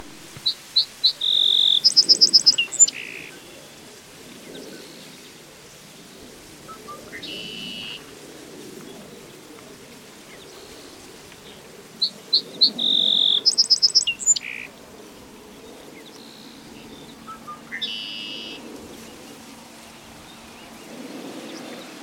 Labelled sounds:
Song Sparrow (Melospiza melodia)
- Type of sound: song
- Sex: male
- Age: adult
- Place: Little Egg Harbor Township (near Tuckerton), Ocean County, New Jersey, United States
- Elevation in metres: 1
- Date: 2021-06-16 07:30